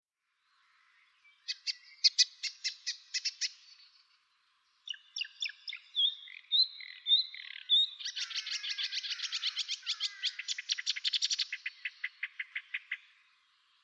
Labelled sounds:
Marsh Warbler (Acrocephalus palustris)